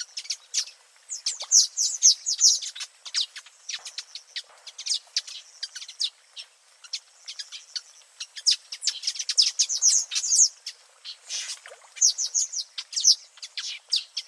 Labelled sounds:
Black-headed Weaver (Ploceus melanocephalus)